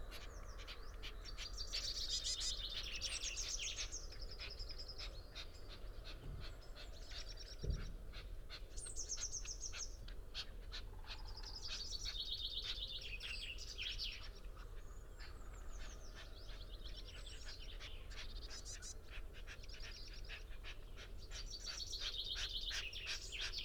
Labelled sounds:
Red-legged Partridge (Alectoris rufa)
- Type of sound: call